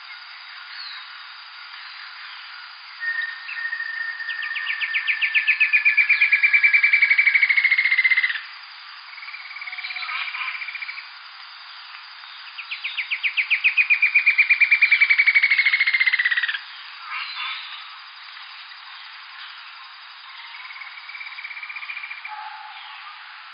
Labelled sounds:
Leaden Antwren (Myrmotherula assimilis)
- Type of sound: song